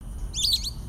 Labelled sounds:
Lesser Whistling Duck (Dendrocygna javanica)
- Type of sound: call
- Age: adult
- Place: Singapore Botanic Gardens, Singapore
- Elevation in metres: 20
- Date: 2022-06-21 08:00